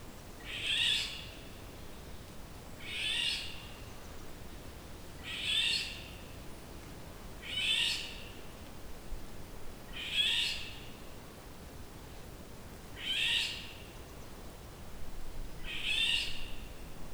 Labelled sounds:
Eurasian Golden Oriole (Oriolus oriolus)
- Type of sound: alarm call
- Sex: male
- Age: adult
- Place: Fony, Gönc District, Borsod-Abaúj-Zemplén, Hungary
- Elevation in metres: 420
- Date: 2023-06-18 10:00
- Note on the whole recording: Not modified. Deciduous forest. The bird was sitting in the canopy and alarming (possibly at my presence). Same bird as on XC858568